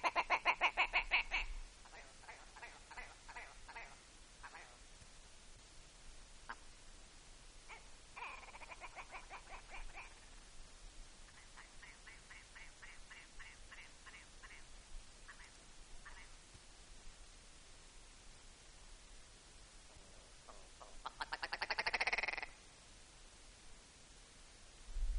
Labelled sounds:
Willow Ptarmigan (Lagopus lagopus)